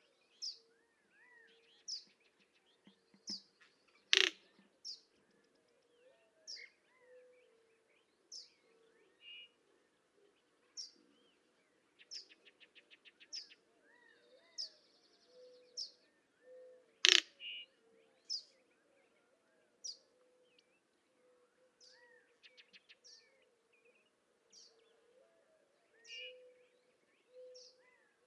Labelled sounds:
Greater Roadrunner (Geococcyx californianus)
- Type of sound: bill rattle